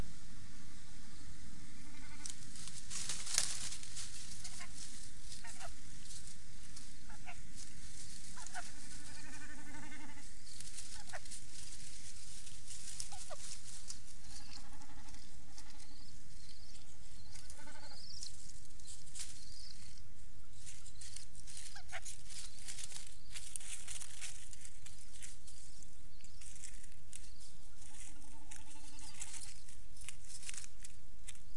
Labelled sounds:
Common Snipe (Gallinago gallinago)
- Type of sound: begging call, call
- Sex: female
- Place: Lawki Swamp, Biebrza NP, Gm. Trzcianne, moniecki, podlaskie, Poland
- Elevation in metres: 100
- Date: 2020-05-20 18:45
- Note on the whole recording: automatic recorder; female with young